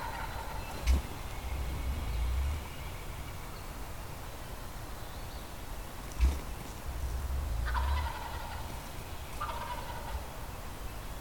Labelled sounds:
Wild Turkey (Meleagris gallopavo)
- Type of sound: song